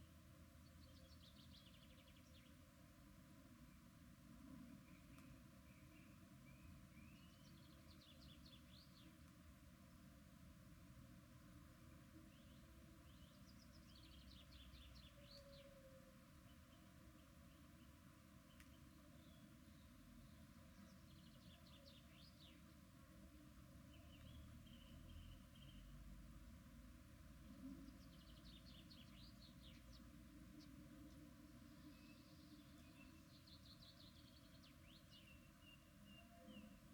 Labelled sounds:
Song Thrush (Turdus philomelos)